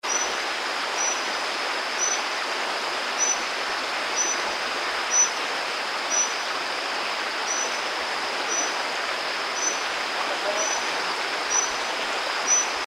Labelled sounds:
Slaty-backed Forktail (Enicurus schistaceus)
- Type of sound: song
- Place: Narphung, Trashigang, Bhutan
- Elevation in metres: 2100
- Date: 2012-11-21 12:30
- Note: Single bird in a stony river bed below the road